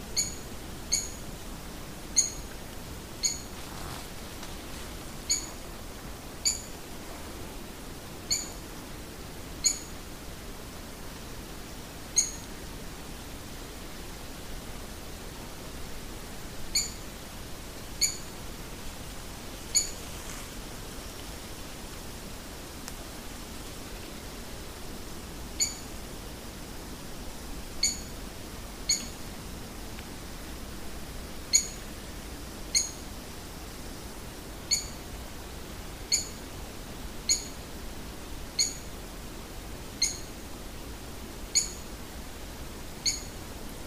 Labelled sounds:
White-bellied Tody-Tyrant (Hemitriccus griseipectus)
- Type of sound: call
- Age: adult
- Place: Tibau do Sul, State of Rio Grande do Norte, Brazil
- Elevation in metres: 40
- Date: 2022-07-05 10:30